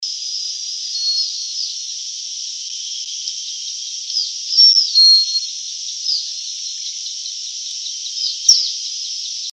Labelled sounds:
Grey-winged Cotinga (Lipaugus conditus)
- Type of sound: song
- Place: Serra dos Órgãos National Park - RJ, Brazil
- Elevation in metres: 1950
- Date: 2007-09-08 14:00